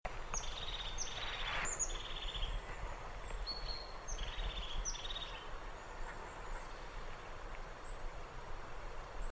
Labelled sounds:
European Crested Tit (Lophophanes cristatus)
- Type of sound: song
- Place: Königstuhl Heidelberg, Germany
- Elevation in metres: 450
- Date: 2016-12-11 13:30